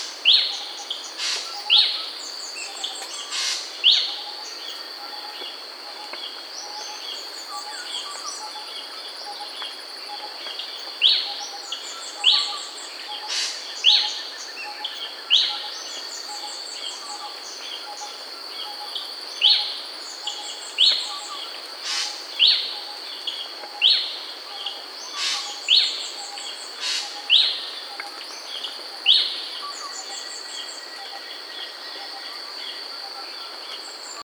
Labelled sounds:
Hair-crested Drongo (Dicrurus hottentottus)
- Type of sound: song